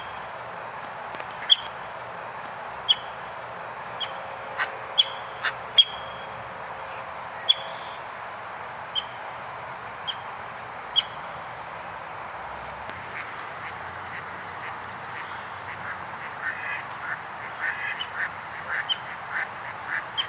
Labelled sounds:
Mallard (Anas platyrhynchos)
- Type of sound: call
- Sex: female
- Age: adult
- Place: Swan Lake, Victoria, Vancouver Island, BC, Canada
- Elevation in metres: 10
- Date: 2022-01-12 15:30
- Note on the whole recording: Calls from single female Mallard swimming in lake. The Mallard calls during 15 to 30 seconds and during 45 second to the end of the recording. Interest in this recording is a juvenile North American River Otter that calls throughout this recording while searching for its family group. After continuous calling, its family group hears the otter. Four individuals swim to it and return it to the group. The otter's vocalizations are the repeated higher pitched calls